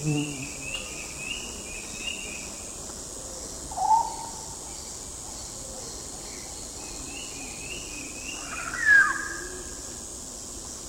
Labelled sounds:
Pale-billed Sicklebill (Drepanornis bruijnii)
- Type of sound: song